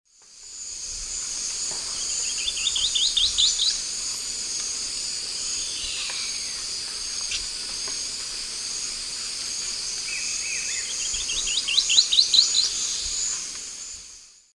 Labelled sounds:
Wedge-billed Woodcreeper (Glyphorynchus spirurus)
- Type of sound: song
- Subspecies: castelnaudii
- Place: Sucumbíos: 'La Selva Jungle Lodge', n bank Río Napo, Ecuador
- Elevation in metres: 220